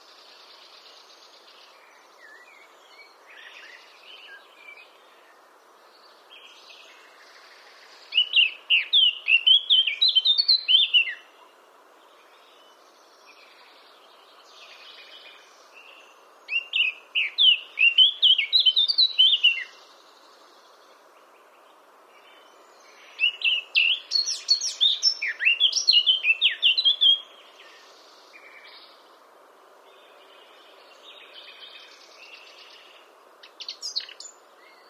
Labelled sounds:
Eurasian Blackcap (Sylvia atricapilla)
- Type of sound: song